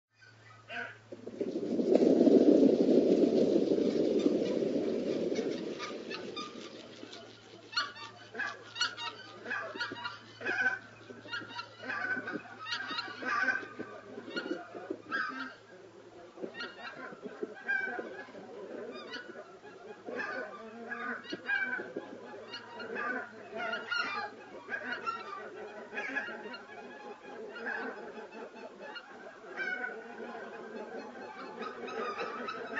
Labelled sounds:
Greater White-fronted Goose (Anser albifrons)
- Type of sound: call
- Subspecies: albifrons
- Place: Gülpe, Brandenburg, Germany
- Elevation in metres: 24
- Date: 2011-03-14 19:20
- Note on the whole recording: Alarm call, noise of geese flying off, then 'social calls' of a staying group